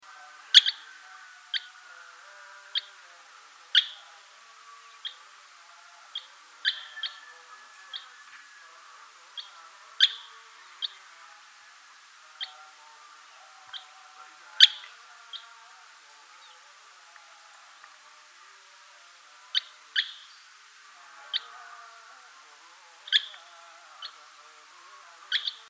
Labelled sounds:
African Goshawk (Accipiter tachiro)
- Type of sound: flight call
- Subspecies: unduliventer
- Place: Dinsho, Bale Mnts, Ethiopia
- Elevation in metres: 3200
- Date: 2015-12-13